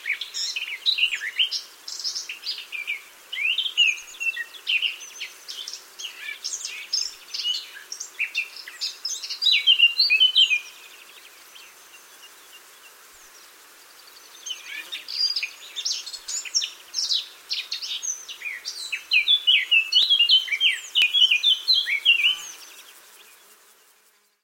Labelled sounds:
Eurasian Blackcap (Sylvia atricapilla)
- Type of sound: song